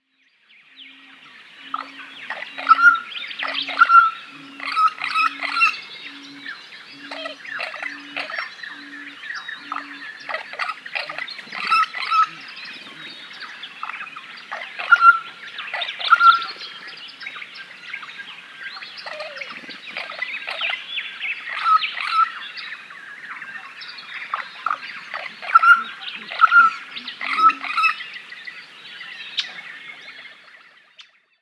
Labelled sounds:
Spiny-cheeked Honeyeater (Acanthagenys rufogularis)
- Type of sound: call, song
- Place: Nombinnie Nature Reserve, New South Wales, Australia
- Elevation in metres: 160
- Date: 2016-09-08 07:00